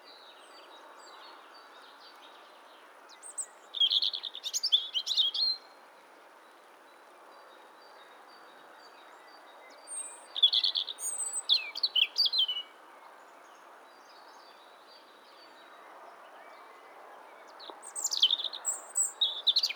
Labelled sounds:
European Robin (Erithacus rubecula)
- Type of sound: song